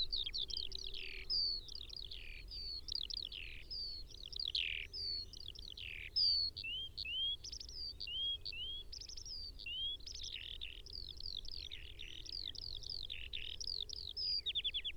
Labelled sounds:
Eurasian Skylark (Alauda arvensis)
- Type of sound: song